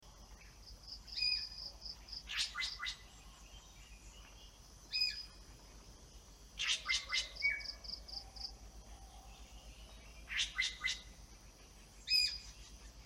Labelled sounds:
Greater Racket-tailed Drongo (Dicrurus paradiseus)
- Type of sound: call, song
- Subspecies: platurus
- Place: Hala Bala WLS, Waeng, Narathiwat, Thailand
- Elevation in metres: 140
- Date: 2018-07-30 06:36